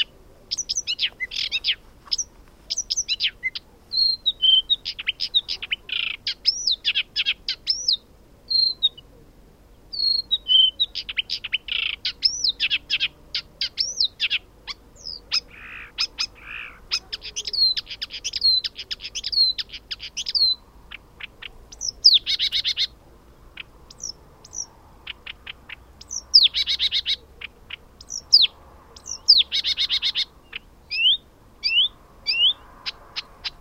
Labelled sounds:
Blyth's Reed Warbler (Acrocephalus dumetorum)
- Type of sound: song